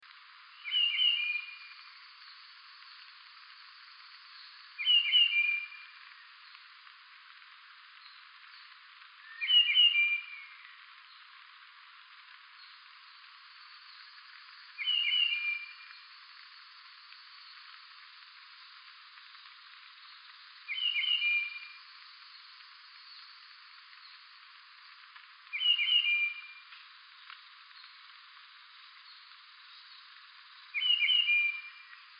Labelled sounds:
White-breasted Wood Wren (Henicorhina leucosticta)
- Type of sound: song
- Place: Pipeline Road, Colon, Panama
- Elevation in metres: 50
- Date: 2011-06-29